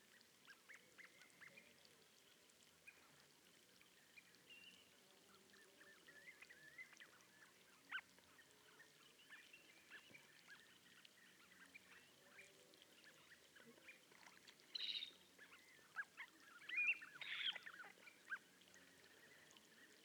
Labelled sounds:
Common Ringed Plover (Charadrius hiaticula)